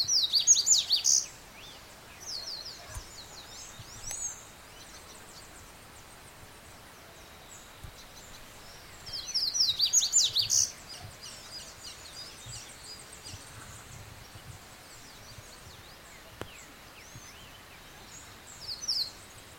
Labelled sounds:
Yellow-bellied Seedeater (Sporophila nigricollis)
- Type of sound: song